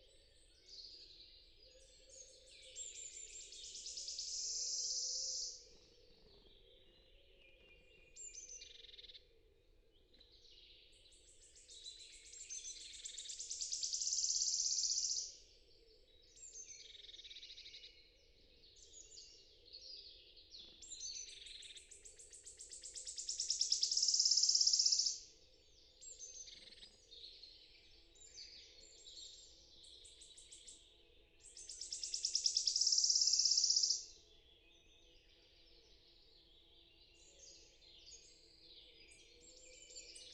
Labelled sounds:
Wood Warbler (Phylloscopus sibilatrix)
- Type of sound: song